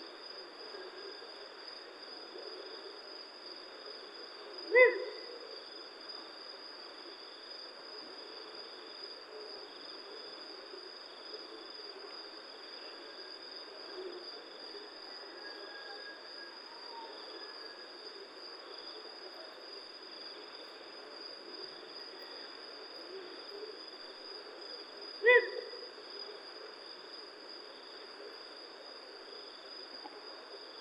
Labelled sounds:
Greyish Eagle-Owl (Bubo cinerascens)
- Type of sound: call